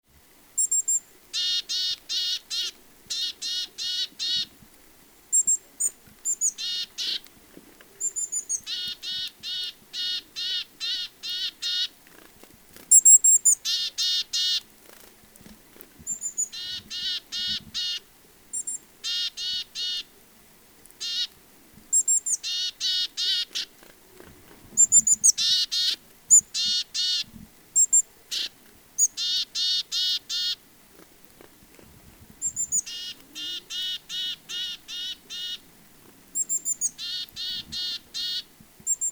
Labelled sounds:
Willow Tit (Poecile montanus)
- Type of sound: call on Tawny owl
- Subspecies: salicarius
- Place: Stawy w Sosnowicy, Poland
- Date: 2010-02-14 16:00